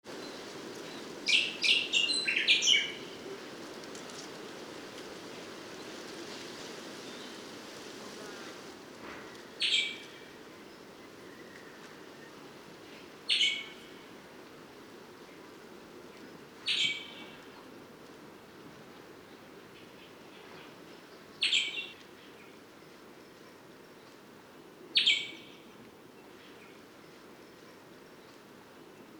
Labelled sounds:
Crescent Honeyeater (Phylidonyris pyrrhopterus)
- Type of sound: call, song
- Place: Derwent Bridge, Walls of Jerusalem NP Tas, Australia
- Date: 2012-01-05 13:49